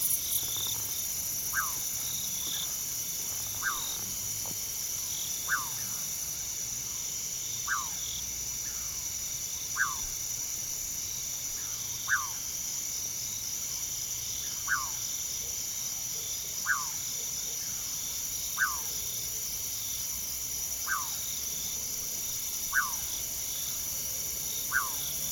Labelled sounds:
Pauraque (Nyctidromus albicollis)
- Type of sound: call